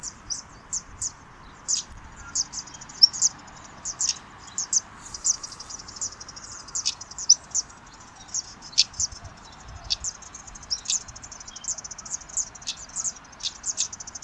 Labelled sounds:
European Stonechat (Saxicola rubicola)
- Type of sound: call
- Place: Traseiras do Centro de Saúde de Infias, São Vicente, Braga, Portugal
- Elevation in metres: 180
- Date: 2024-04-10 10:00